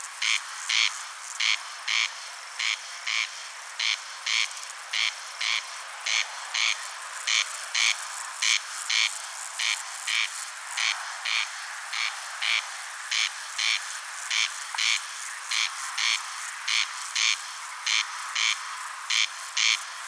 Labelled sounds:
Corn Crake (Crex crex)
- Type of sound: song